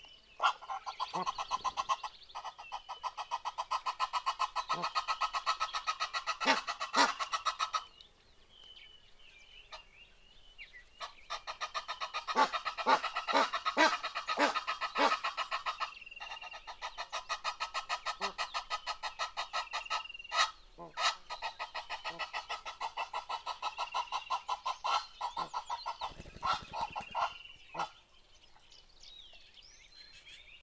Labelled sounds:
Egyptian Goose (Alopochen aegyptiaca)